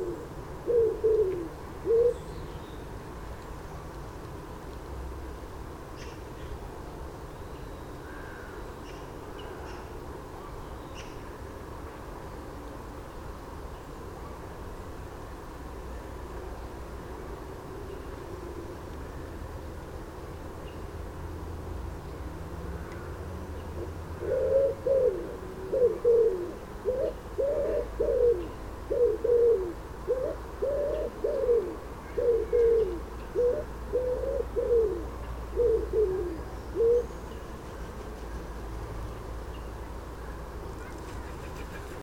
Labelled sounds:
Common Wood Pigeon (Columba palumbus)
- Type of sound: song